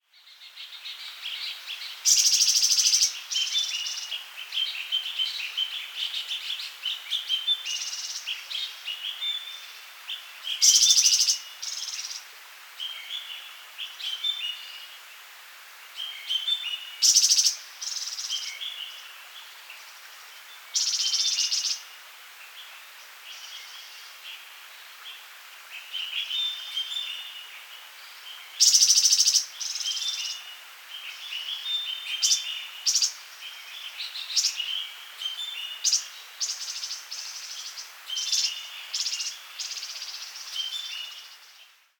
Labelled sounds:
Huet's Fulvetta (Alcippe hueti)
- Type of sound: alarm call, call
- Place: 武宣百崖槽大峡谷, Laibin, Guangxi, China
- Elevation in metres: 5
- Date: 2023-01-19 07:57